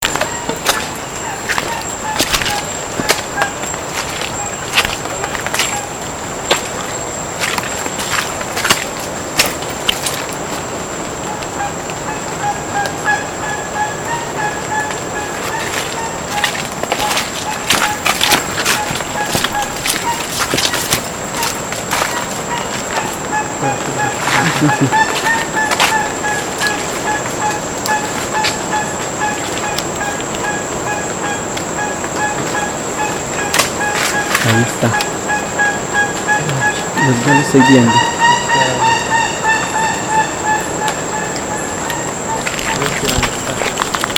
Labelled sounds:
Crested Guan (Penelope purpurascens)
- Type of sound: alarm call
- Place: Frontino, Antioquia PNN_Orquídeas, Colombia
- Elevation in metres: 600
- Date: 2016-08-31 15:00